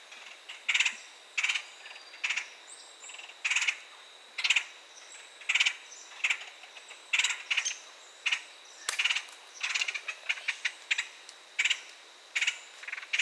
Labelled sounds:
Red-headed Woodpecker (Melanerpes erythrocephalus)
- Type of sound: call